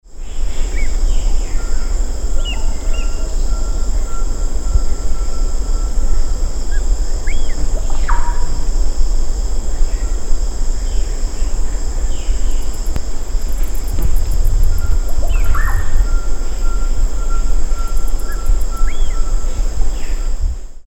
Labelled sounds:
Black-and-white Hawk-Eagle (Spizaetus melanoleucus)
- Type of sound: call?
- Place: Amazonia Lodge, Alto Madre de Dios, Peru
- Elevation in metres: 550
- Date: 2009-04-13 14:35
- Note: Single bird soaring being harrassed by a Falco sp